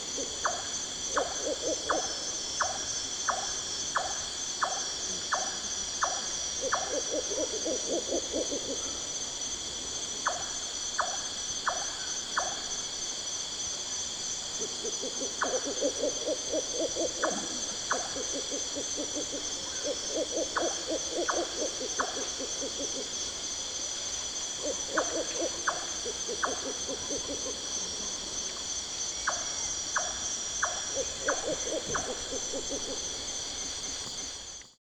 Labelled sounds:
Spotted Wood Owl (Strix seloputo)
- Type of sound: song